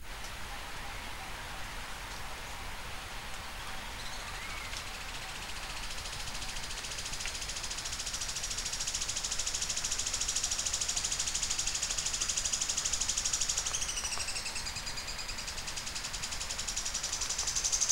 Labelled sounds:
Sharp-tailed Streamcreeper (Lochmias nematura)
- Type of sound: song
- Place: Serra da Graciosa, Paraná, Brazil
- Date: 2004-08-11 08:30
- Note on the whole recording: ID certainty 100%. (Archiv. tape 335 side A track 18 seq. A)